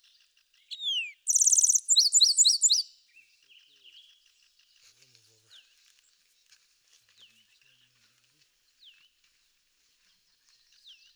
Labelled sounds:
Collared Towhee (Pipilo ocai)
- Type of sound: song
- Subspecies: brunnescens
- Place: San Miguel Suchixtepec, San Mateo Río Hondo, Oaxaca, Mexico
- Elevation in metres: 2700
- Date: 2024-03-10 11:29